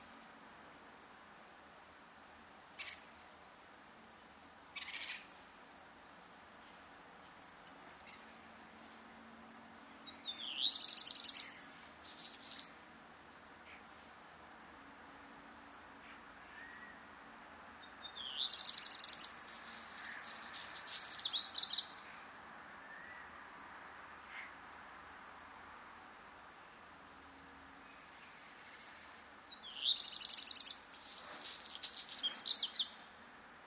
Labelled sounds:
Black Redstart (Phoenicurus ochruros)
- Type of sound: song